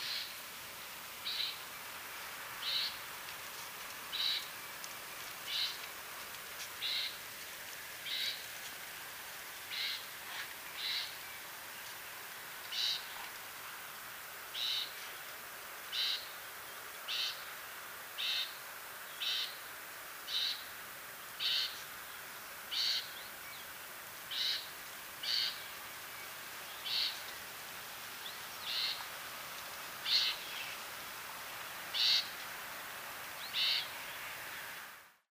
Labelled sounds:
Bewick's Wren (Thryomanes bewickii)